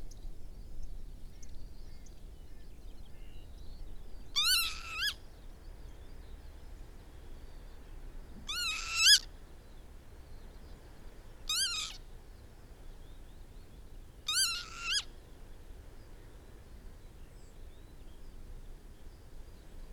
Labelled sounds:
Northern Lapwing (Vanellus vanellus)
- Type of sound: call